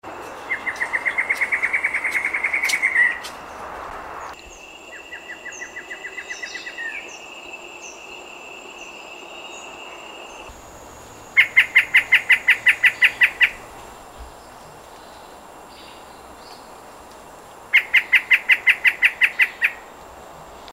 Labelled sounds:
Black-hooded Antshrike (Thamnophilus bridgesi)
- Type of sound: song
- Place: Carara National Park, Puntarenas Province, Costa Rica
- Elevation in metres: 20
- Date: 2014-01-19 09:30